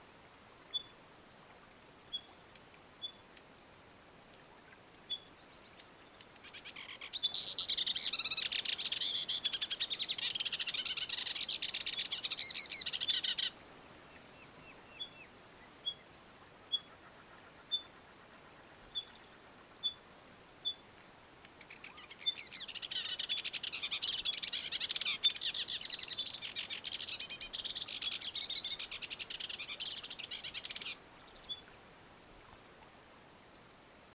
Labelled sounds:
Sykes's Warbler (Iduna rama)
- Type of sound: song